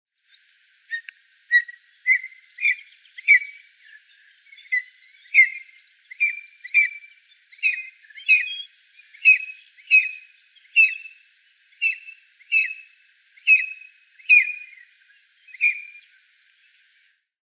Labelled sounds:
Lesser Spotted Eagle (Clanga pomarina)
- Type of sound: begging call
- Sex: female
- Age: adult
- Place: Gmina Fredropol (near Kalwaria Pacławska), przemyski, Województwo podkarpackie, Poland
- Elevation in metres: 340
- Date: 2017-05-04 13:00
- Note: Excited female on approaching male - begging for food from the vicinity of the nest